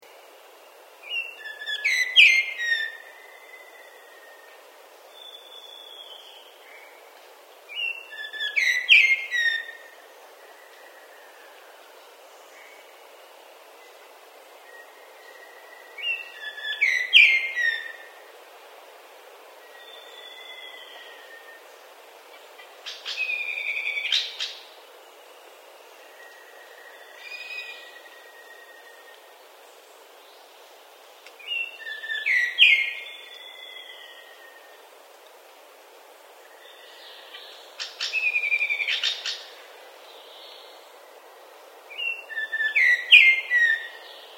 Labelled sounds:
Red-crowned Ant Tanager (Habia rubica)
- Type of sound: call, song
- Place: Serranía Pilón, Pilón Lajas Biosphere Reserve, Beni, Bolivia
- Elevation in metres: 350
- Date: 1997-06-08 8:17
- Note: At 970 m